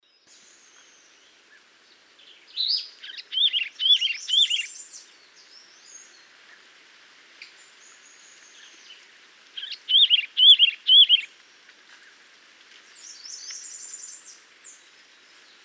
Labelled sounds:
Grey-eyed Greenlet (Hylophilus amaurocephalus)
- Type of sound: song
- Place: Jeremoabo, BA. Fazenda Estreito, Brazil
- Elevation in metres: 280
- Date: 2004-03-26 06:52